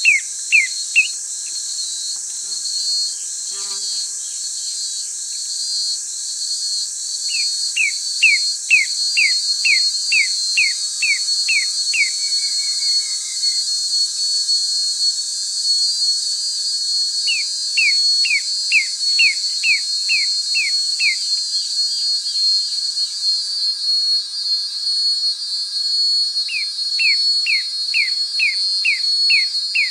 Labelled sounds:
Narrow-billed Antwren (Formicivora iheringi)
- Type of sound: song